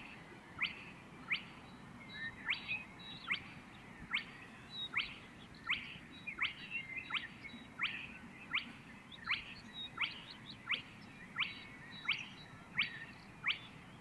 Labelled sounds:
Spotted Crake (Porzana porzana)
- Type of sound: song